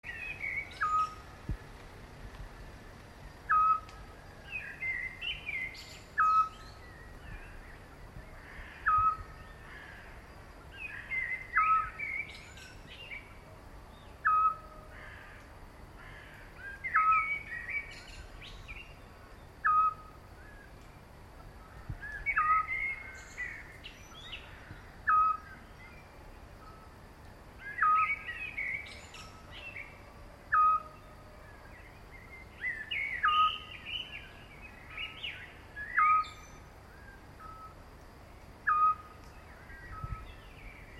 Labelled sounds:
Eurasian Scops Owl (Otus scops)
- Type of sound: song
- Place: Tarsus, Tarsus, Mersin, Turkey
- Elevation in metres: 30
- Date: 2018-04-29 02:30
- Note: The birds were in a public park area covered with pine trees